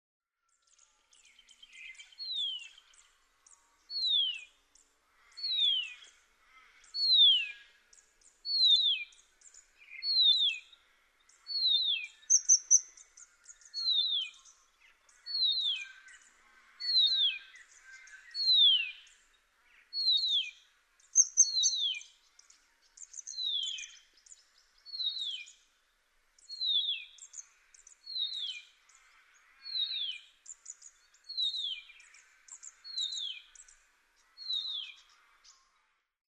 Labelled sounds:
Horsfield's Bronze Cuckoo (Chrysococcyx basalis)
- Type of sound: song
- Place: Tooborac State Forest, Victoria, Australia
- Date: 2023-10-15 08:00